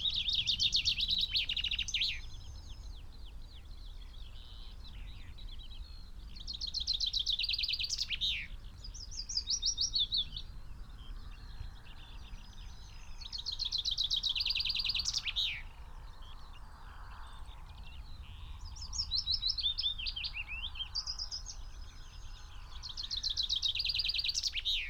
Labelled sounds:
Willow Warbler (Phylloscopus trochilus)
- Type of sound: song